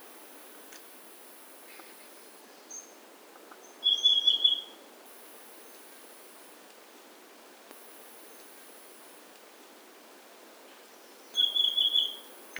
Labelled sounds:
White-spectacled Warbler (Phylloscopus intermedius)